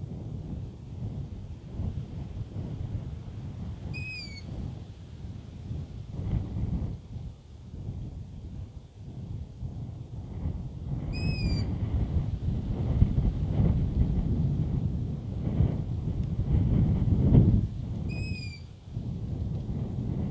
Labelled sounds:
Long-eared Owl (Asio otus)
- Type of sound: call